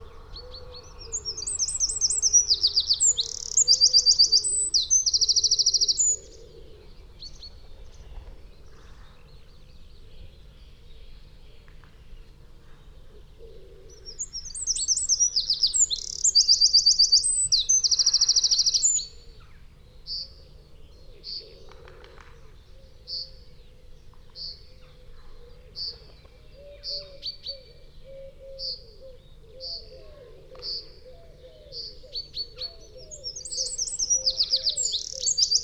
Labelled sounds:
Eurasian Wren (Troglodytes troglodytes)
- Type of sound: song
- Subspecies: troglodytes
- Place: Ryedale District (near Helperthorpe), North Yorkshire, England, United Kingdom
- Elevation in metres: 80
- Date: 2023-04-09 06:48